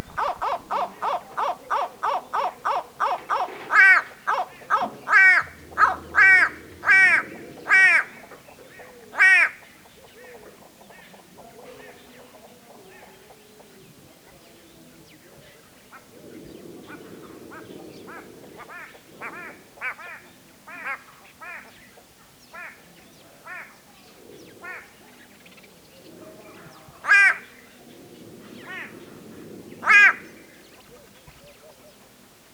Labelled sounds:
White-bellied Go-away-bird (Crinifer leucogaster)
- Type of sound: call, song
- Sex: female, male
- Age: adult
- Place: Kimana, Loitokitok, Kajiado County, Kenya
- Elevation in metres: 1200
- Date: 2023-06-18 07:00